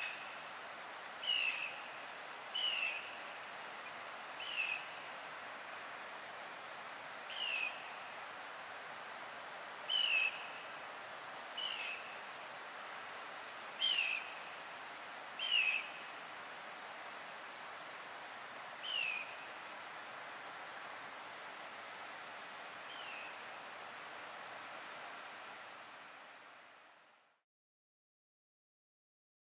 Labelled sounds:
Common Tern (Sterna hirundo)